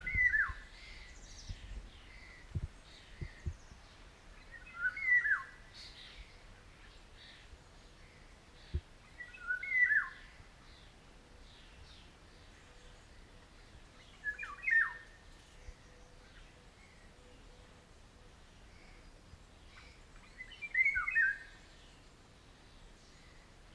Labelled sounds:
Eurasian Golden Oriole (Oriolus oriolus)
- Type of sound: song
- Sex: male
- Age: adult
- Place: Eğirdir, Eğirdir, Isparta, Turkey
- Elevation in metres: 900
- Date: 2021-07-20 07:30